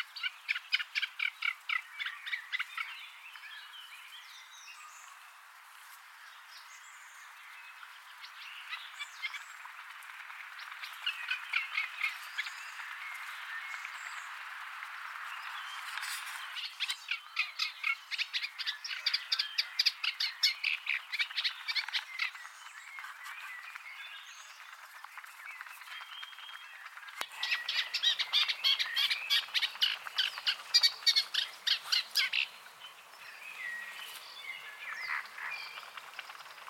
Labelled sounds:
Eurasian Reed Warbler (Acrocephalus scirpaceus)